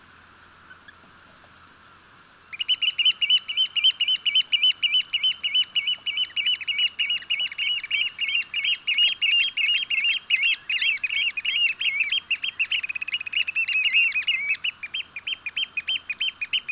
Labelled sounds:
Eurasian Oystercatcher (Haematopus ostralegus)
- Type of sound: flight call
- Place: Ballycotton, County Cork, Ireland
- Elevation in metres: 0
- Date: 2022-07-27 07:00